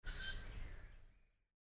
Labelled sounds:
Tawny Owl (Strix aluco)
- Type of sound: begging call, call
- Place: Brandenburg (near Zehdenick), Brandenburg, Germany
- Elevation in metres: 60
- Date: 2017-05-16 01:00
- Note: This was in the middle of the night. Raw recording